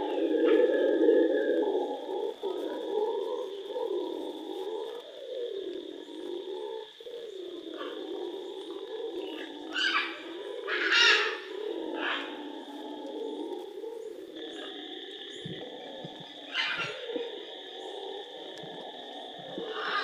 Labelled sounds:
Blue-and-yellow Macaw (Ara ararauna)
- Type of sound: call